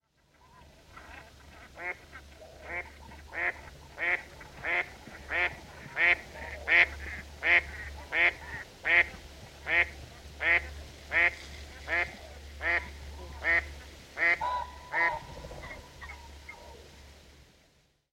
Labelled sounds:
Mallard (Anas platyrhynchos)
- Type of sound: call
- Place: Muraviovka Park, Russian Federation
- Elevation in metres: 120
- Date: 2016-04-21 20:11